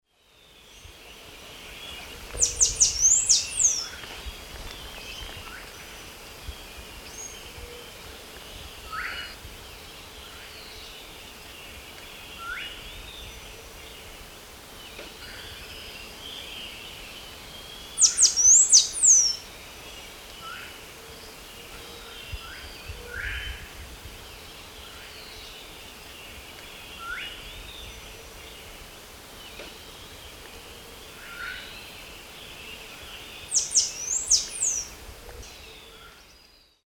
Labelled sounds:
Black-capped Sparrow (Arremon abeillei)
- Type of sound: song
- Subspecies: abeillei
- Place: Loja: Macará-Zapotillo road, Ecuador
- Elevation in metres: 500